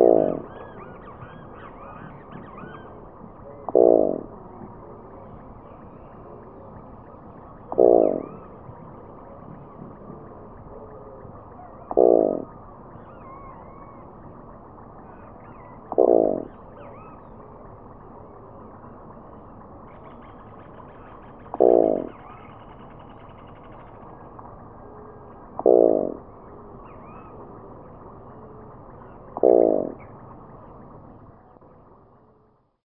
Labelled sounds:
Eared Dove (Zenaida auriculata)
- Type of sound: song